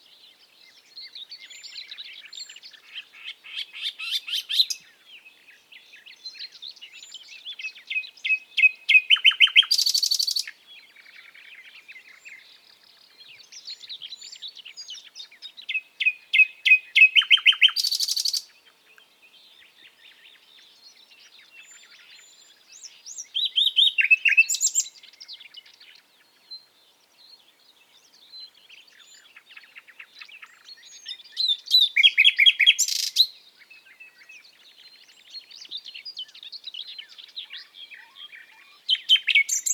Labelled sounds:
Common Nightingale (Luscinia megarhynchos)
- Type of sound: song